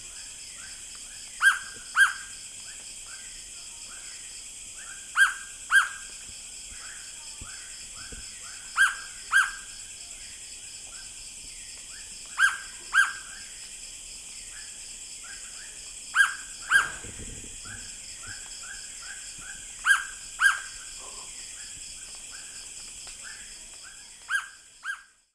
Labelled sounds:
Hooded Pitta (Pitta sordida)
- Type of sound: song